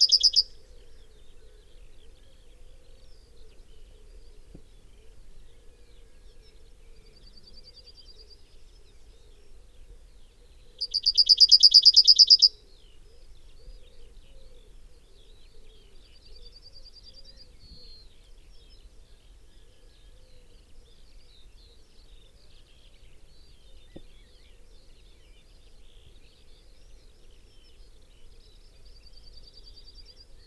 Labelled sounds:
Yellowhammer (Emberiza citrinella)
- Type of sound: song